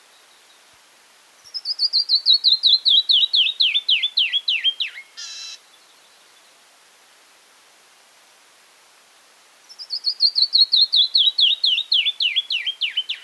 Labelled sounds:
Canyon Wren (Catherpes mexicanus)
- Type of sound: song